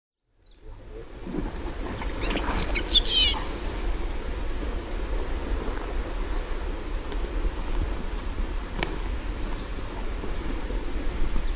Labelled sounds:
Eastern Subalpine Warbler (Curruca cantillans)
- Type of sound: song
- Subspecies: albistriata
- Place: Skagen, Frederikshavn Municipality, North Denmark Region, Denmark
- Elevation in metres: 2
- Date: 2014-05-12 14:30